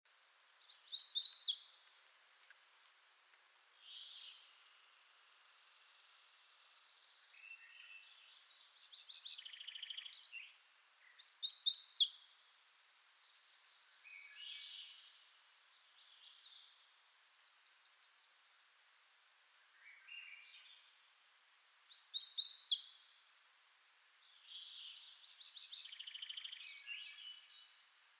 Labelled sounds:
Magnolia Warbler (Setophaga magnolia)
- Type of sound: song
- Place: Pipeline Mainline Road, Fort Nelson, British Columbia, Canada
- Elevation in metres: 300
- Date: 2014-06-17 08:24